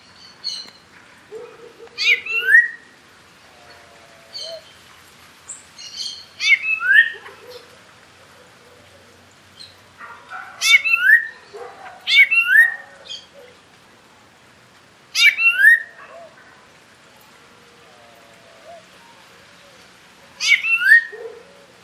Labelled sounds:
Rufous-bellied Thrush (Turdus rufiventris)
- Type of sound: call